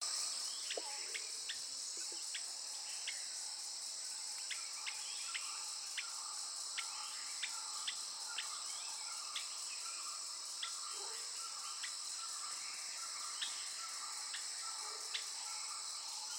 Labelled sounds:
Radde's Warbler (Phylloscopus schwarzi)
- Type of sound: call
- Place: Khao Yai NP, Thailand
- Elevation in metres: 750
- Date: 2023-03-17 14:00